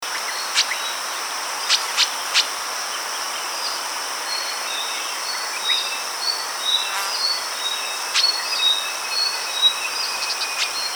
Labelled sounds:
Bertram's Weaver (Ploceus bertrandi)
- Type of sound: call
- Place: Malawi, Nyika NP, Acacia stand, Northern Region
- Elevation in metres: 1900
- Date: 2015-11-30 11:03